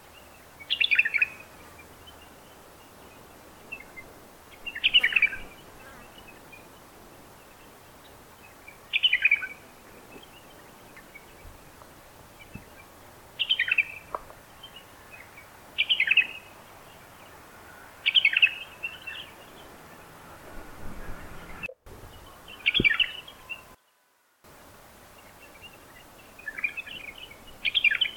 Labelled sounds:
White-eared Bulbul (Pycnonotus leucotis)
- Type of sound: Think it is a call, call
- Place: Ain al-Fayda in Al Ain, Abu Dhabi, United Arab Emirates
- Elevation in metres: 240
- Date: 2018-12-01 14:00
- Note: Recording with my ZOOM H5 Handy Recorder High Pass Filter in Audacity applied Sneaking up on the bird sitting in the bushes singing or calling. Another bird a few bushes away seemed to be answering the call